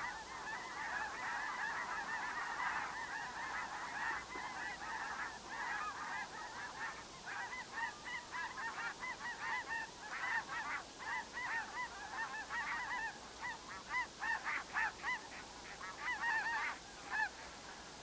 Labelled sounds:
Snow Goose (Anser caerulescens)
- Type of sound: call